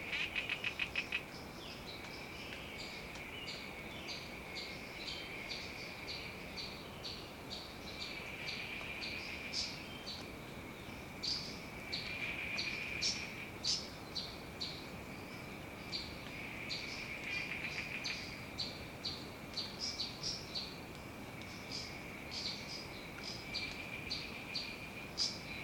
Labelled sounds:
Common Bush Tanager (Chlorospingus flavopectus)